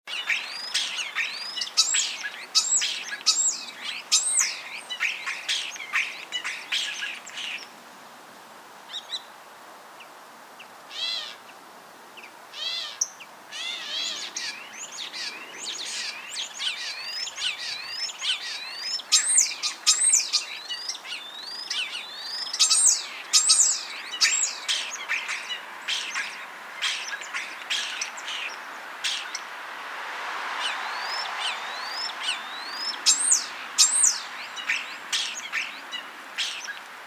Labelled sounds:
Common Starling (Sturnus vulgaris)
- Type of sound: imitation, song, mimicry/imitation
- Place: D, NW, LEV, Opladen. Imbacher Weg, Garten und Gartenbrachen, Germany
- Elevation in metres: 80
- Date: 2020-02-07 17:32